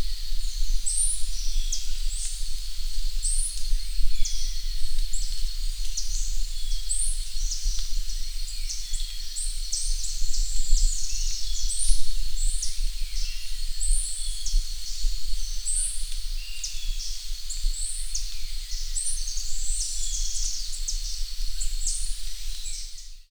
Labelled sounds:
Paradise Tanager (Tangara chilensis)
- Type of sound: song